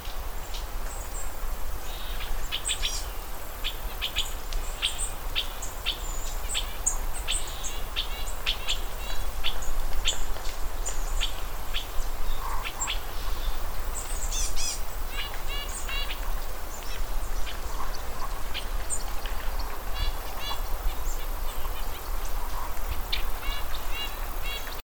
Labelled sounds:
Bewick's Wren (Thryomanes bewickii)